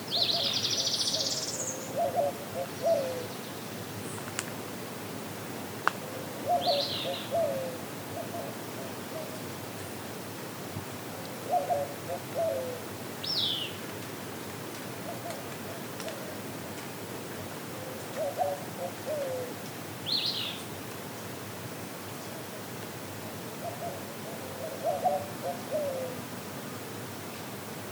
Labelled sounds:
Caribbean Elaenia (Elaenia martinica)
- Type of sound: song